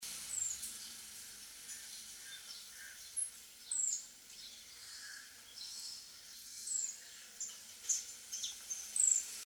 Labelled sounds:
Pale-billed Flowerpecker (Dicaeum erythrorhynchos)
- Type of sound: call, flight call, song
- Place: New Vadde (near Vasco da Gama), South Goa, Goa, India
- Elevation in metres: 30
- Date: 2020-11-12 08:30